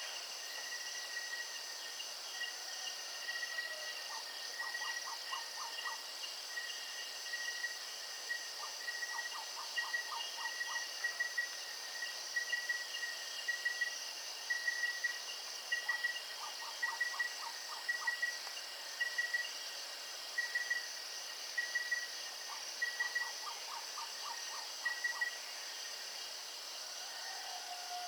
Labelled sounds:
Bates's Nightjar (Caprimulgus batesi)
- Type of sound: song